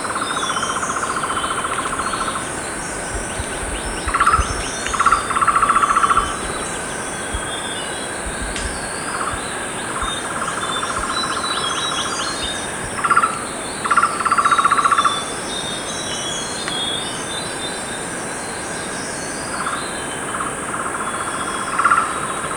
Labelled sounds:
Flame-fronted Barbet (Psilopogon armillaris)
- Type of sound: song